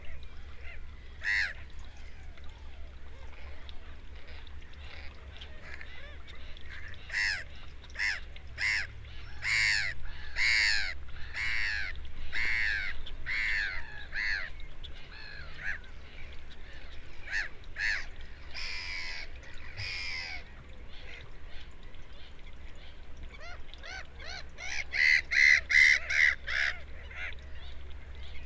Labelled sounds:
Black-headed Gull (Chroicocephalus ridibundus)
- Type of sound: call
- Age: adult
- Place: Hensies, Hainaut, Wallonie, Belgium
- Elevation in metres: 20
- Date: 2020-06-07 21:00
- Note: Near the nest. Unedited recording. Telinga Pro 5 + Mixpre 3